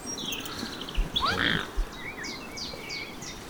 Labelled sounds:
Mute Swan (Cygnus olor)
- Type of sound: call
- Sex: female
- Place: Bawsey CP, United Kingdom
- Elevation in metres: 0
- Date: 2024-04-13 07:30
- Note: Immature female